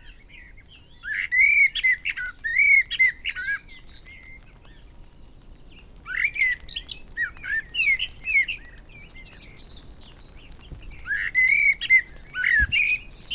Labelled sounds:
Common Blackbird (Turdus merula)
- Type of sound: song